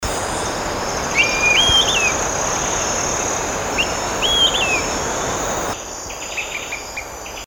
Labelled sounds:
Olive-sided Flycatcher (Contopus cooperi)
- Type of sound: call, song
- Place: Altos del Torreón, Altos de Cerro Azul, Panama
- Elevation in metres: 800
- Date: 2012-11-04 16:00
- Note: On high perch. Migrating through